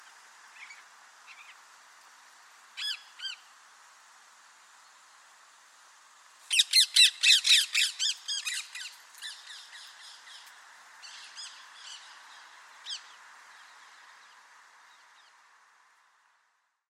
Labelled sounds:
Rose-ringed Parakeet (Psittacula krameri)
- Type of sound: call, flight call
- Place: Langgewann, Heidelberg, Baden-Württemberg, DE (49.422, 8.678), Germany
- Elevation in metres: 110
- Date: 2021-11-19 13:33